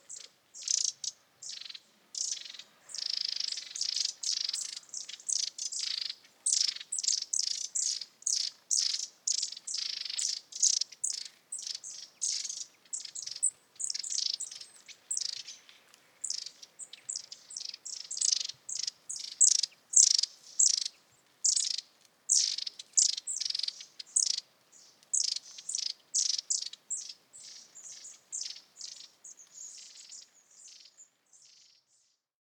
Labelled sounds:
Long-tailed Tit (Aegithalos caudatus)
- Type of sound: alarm call, call
- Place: Chassey, Côte-d'Or, Bourgogne-Franche-Comté, France
- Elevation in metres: 311
- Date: 2021-11-08 16:00